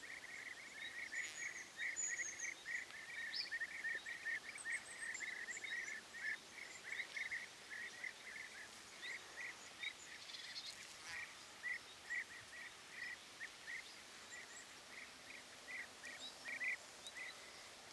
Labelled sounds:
European Bee-eater (Merops apiaster)
- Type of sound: call
- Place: Sainte-Colombe, Côte-d'Or, Bourgogne-Franche-Comté, France
- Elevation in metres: 480
- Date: 2023-08-18 08:00
- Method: in the hand